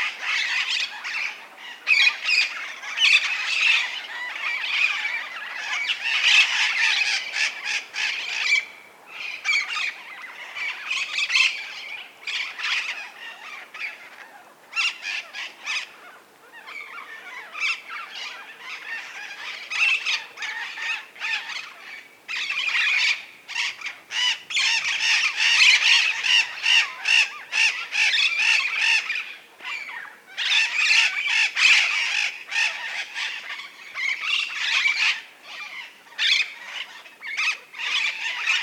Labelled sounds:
Slender-billed Parakeet (Enicognathus leptorhynchus)